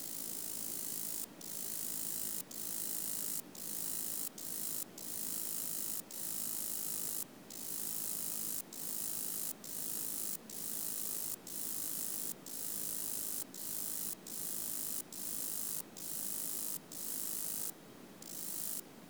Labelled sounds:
Anelytra fastigata
- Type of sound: calling song